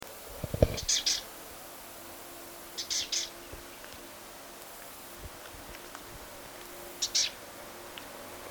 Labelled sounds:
Sardinian Warbler (Curruca melanocephala)
- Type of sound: call
- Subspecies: melanocephala
- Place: Tafraoute, Anti-Atlas, Morocco
- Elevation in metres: 1050
- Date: 2009-02-17 09:00